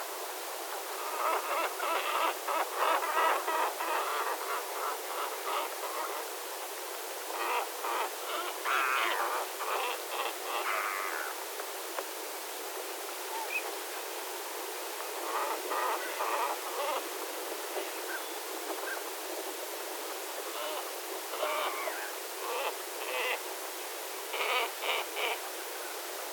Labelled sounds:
Glossy Ibis (Plegadis falcinellus)
- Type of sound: flight call
- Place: Arrondissement de Dax (near Saint-André-de-Seignanx), Landes, Nouvelle-Aquitaine, France
- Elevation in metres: 0
- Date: 2023-01-06 14:00